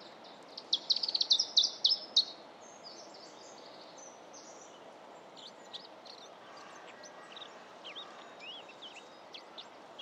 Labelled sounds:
Iberian Chiffchaff (Phylloscopus ibericus)
- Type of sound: subsong